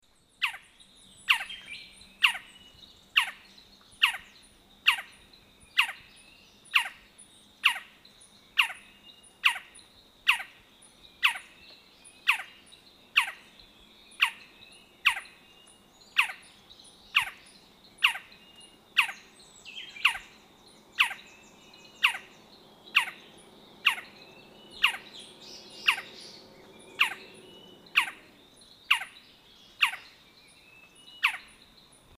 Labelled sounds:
Rufous-vented Tapaculo (Scytalopus femoralis)
- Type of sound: call
- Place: Abra Patricia, Peru
- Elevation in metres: 2300
- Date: 2011-09-11